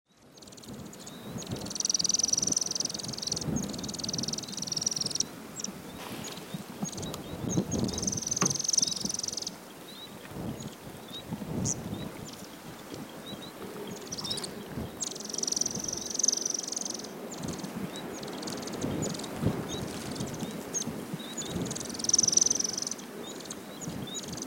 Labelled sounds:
Chestnut-winged Cinclodes (Cinclodes albidiventris)
- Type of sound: call, song
- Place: Páramos de Yacuambi, Yacuambi, Zamora Chinchipe, Ecuador
- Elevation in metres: 3300
- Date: 2014-09-24 12:00